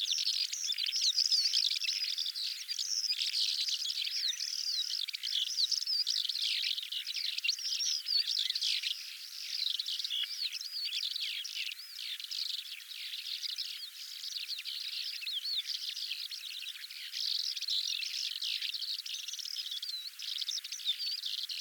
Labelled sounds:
Calandra Lark (Melanocorypha calandra)